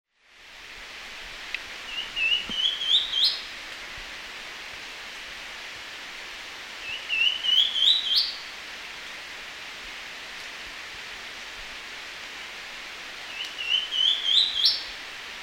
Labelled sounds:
Grey-throated Leaftosser (Sclerurus albigularis)
- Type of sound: song
- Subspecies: albicollis
- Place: Refugio Los Volcanes, Santa Cruz, Bolivia
- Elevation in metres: 1050
- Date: 2014-07-07 06:57
- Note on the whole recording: Natural vocalization given in dense montane cloudforest. Bird landed on the trail, gave some alarm calls (not recorded) and then began to sing. Switched to faster song type at 1:34. Mild filter applied to mitigate river noise. Ssp should be albicollaris according to Clements